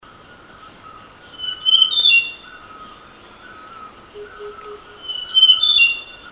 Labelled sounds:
White-tailed Robin (Myiomela leucura)
- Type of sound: call, song
- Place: Wamrong, Trashigang, Bhutan
- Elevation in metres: 2400
- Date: 2020-05-07 17:00